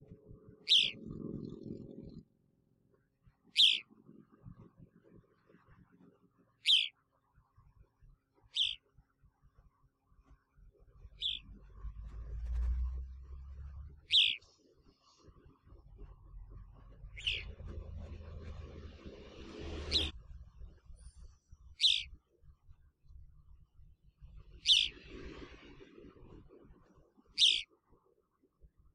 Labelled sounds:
Hooded Grosbeak (Hesperiphona abeillei)
- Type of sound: begging call
- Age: juvenile
- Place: Mex DF entrance Desierto de los Leones, Mexico
- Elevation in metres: 2900
- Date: 2016-07-09 10:30
- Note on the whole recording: wildtronics mono amplified DR05 tripod prepared with Audacity and remove the car noise using noise removal tool. This bird was record front of the highway, so lot of car and moto noise